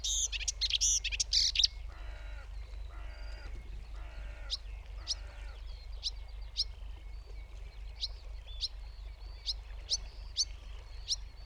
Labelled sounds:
Marsh Warbler (Acrocephalus palustris)
- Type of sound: song